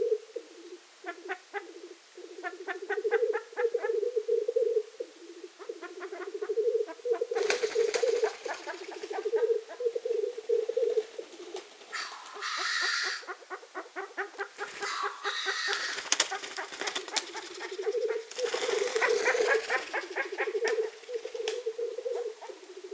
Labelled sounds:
Black Grouse (Lyrurus tetrix)